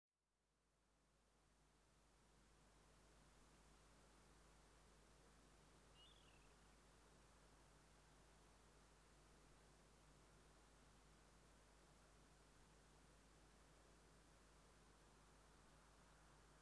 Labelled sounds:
Water Rail (Rallus aquaticus)
- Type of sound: nocturnal flight call
- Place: Rùm, Highland Council, Scotland, United Kingdom
- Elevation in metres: 10
- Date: 2022-09-23 23:30